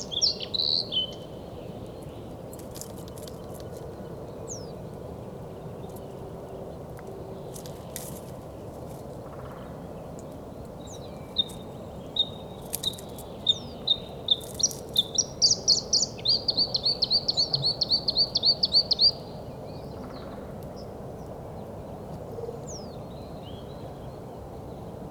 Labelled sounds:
Bluethroat (Luscinia svecica)
- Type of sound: song